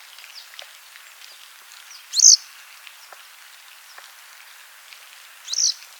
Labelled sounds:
Western Yellow Wagtail (Motacilla flava)
- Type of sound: flight call
- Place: Hyères, Var, Provence-Alpes-Côte d'Azur, France
- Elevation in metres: 0
- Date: 2017-04-26 18:30
- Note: The local intermediate morph between cincereocapilla and iberiae